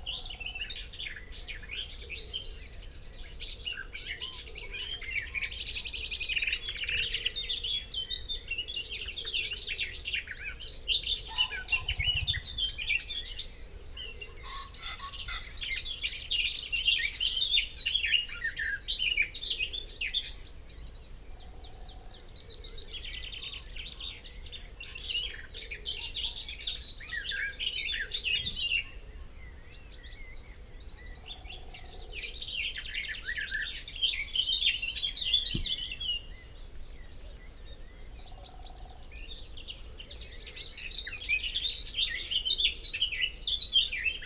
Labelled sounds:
Garden Warbler (Sylvia borin)
- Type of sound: song